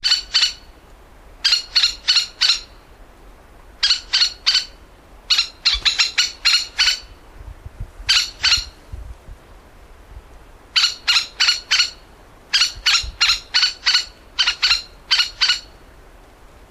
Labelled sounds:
Pale-headed Woodpecker (Gecinulus grantia)
- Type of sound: alarm call
- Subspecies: viridanus
- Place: Wuyishan, Jiangxi, China
- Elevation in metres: 900
- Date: 2011-12-23